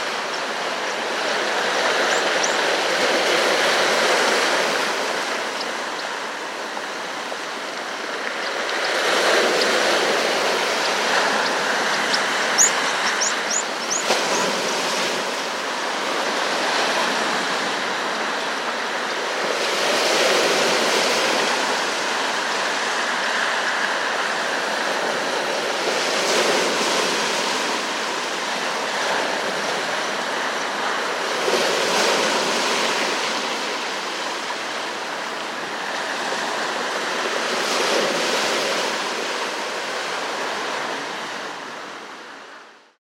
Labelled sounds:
European Rock Pipit (Anthus petrosus)
- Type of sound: call